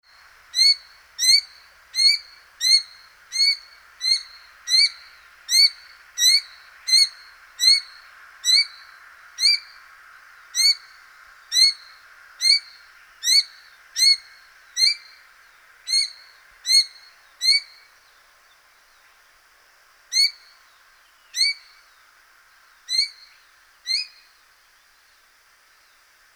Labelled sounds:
Crested Drongo (Dicrurus forficatus)
- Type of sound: call, song
- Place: Ranomafana National Park, Madagascar
- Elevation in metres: 950
- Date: 2019-08-09
- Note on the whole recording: Souimanga sunbird imitation